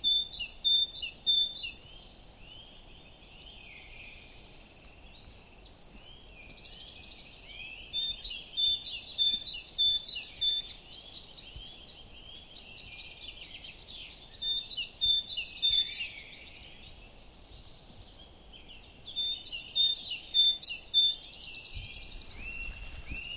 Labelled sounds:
Great Tit (Parus major)
- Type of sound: song